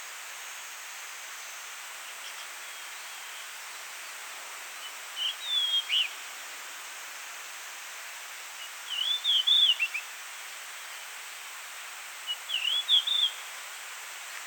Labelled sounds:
Blue Rock Thrush (Monticola solitarius)
- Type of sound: song